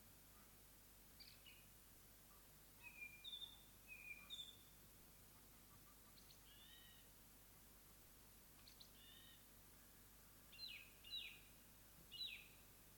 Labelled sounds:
Song Thrush (Turdus philomelos)
- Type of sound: song